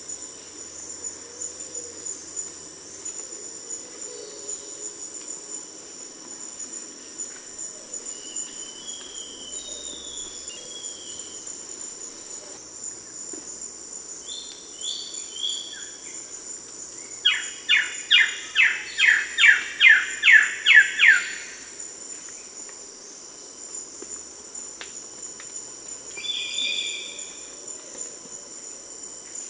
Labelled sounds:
Magnificent Bird-of-paradise (Diphyllodes magnificus)
- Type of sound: call